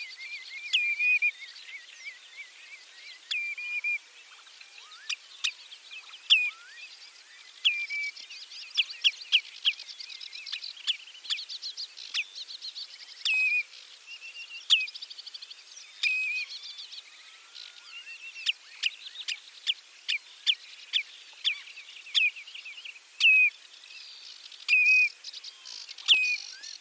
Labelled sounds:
Common Redshank (Tringa totanus)